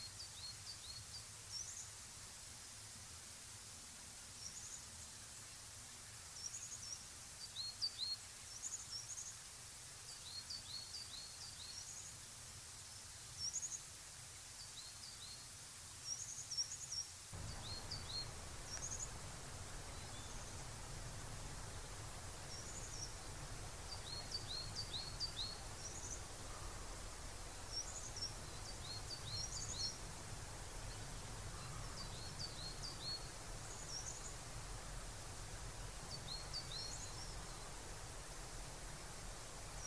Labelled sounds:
Coal Tit (Periparus ater)